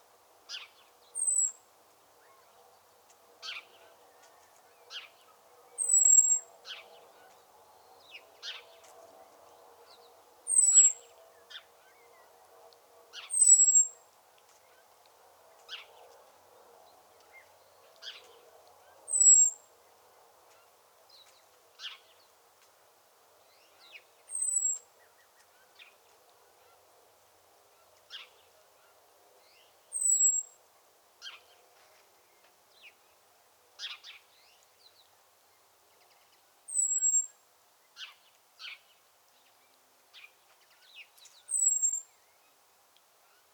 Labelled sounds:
Common Blackbird (Turdus merula)